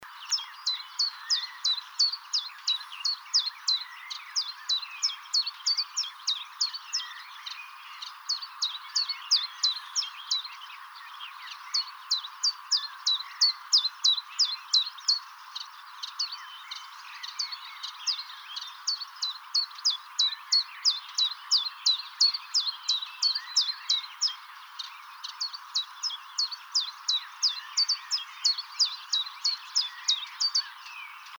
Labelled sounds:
Common Chiffchaff (Phylloscopus collybita)
- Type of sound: song
- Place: Flevoland, Netherlands
- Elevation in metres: 0
- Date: 2019-06-19 08:30